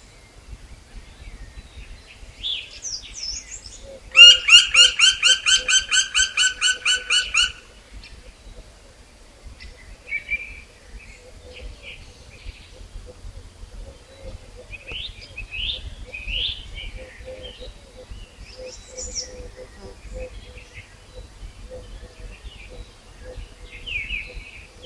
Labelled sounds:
Black Woodpecker (Dryocopus martius)
- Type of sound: song